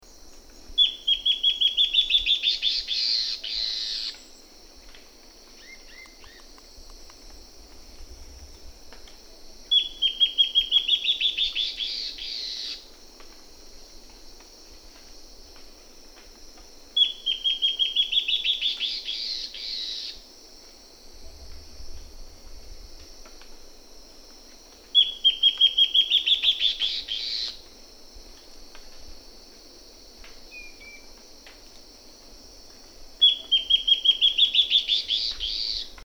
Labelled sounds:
Guianan Warbling Antbird (Hypocnemis cantator)
- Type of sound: song
- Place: Presidente Figueiredo, Amazonas, Brazil
- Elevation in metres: 150
- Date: 2015-07-25 07:30